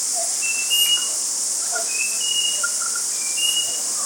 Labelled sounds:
Eastern Rosella (Platycercus eximius)
- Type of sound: call
- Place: Karori Cemetery, Wellington, New Zealand
- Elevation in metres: 110
- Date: 2019-03-09 16:00